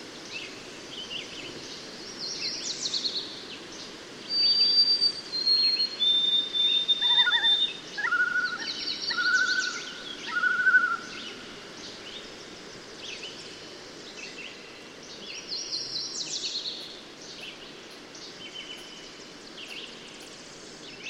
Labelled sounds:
White-throated Sparrow (Zonotrichia albicollis)
- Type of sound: song